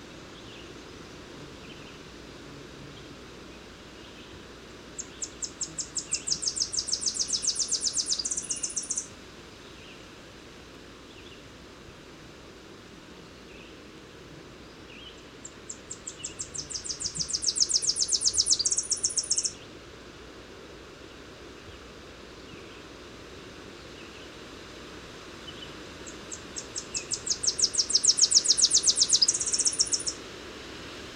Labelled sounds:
Tennessee Warbler (Leiothlypis peregrina)
- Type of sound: song